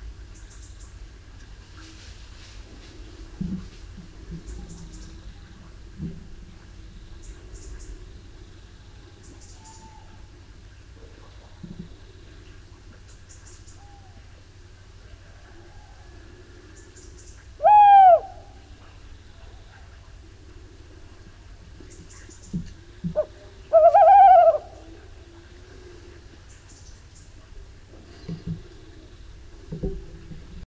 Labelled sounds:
Tawny Owl (Strix aluco)
- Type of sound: song